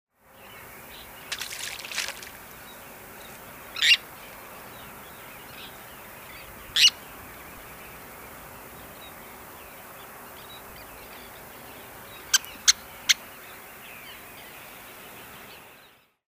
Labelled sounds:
Least Tern (Sternula antillarum)
- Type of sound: flight call
- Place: J Street Marina, Chula Vista, San Diego Co, California, United States
- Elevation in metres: 0
- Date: 2020-06-05 06:32
- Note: one splashed when it dove then called in flight